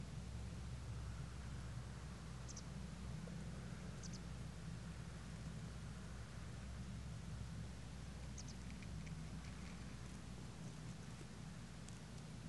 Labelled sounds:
White Wagtail (Motacilla alba)
- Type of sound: nocturnal flight call
- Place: Ballyvoge, Cork, County Cork, Ireland
- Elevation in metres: 50
- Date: 2022-07-14 02:00